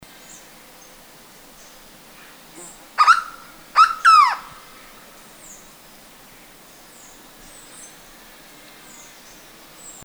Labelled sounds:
Hooded Berryeater (Carpornis cucullata)
- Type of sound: canto
- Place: Núcleo Caboclos - PETAR, Apiai-SP, São Paulo, Brazil
- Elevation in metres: 830
- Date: 2017-03-23 09:40